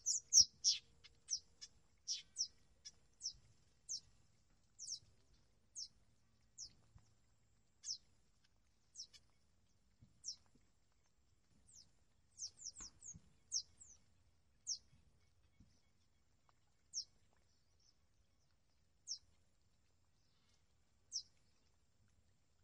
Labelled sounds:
Black-headed Weaver (Ploceus melanocephalus)